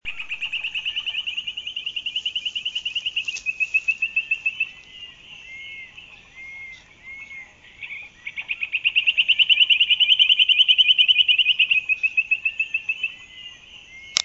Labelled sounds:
Point-tailed Palmcreeper (Berlepschia rikeri)
- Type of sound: call, song
- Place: Guajará, Amazonas - Campinarana - White sand vegetation, Brazil
- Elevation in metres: 200
- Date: 2012-06-18 09:00